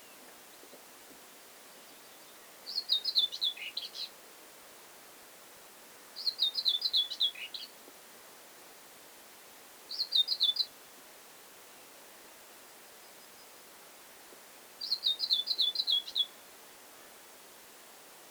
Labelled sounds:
Common Whitethroat (Curruca communis)
- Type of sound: song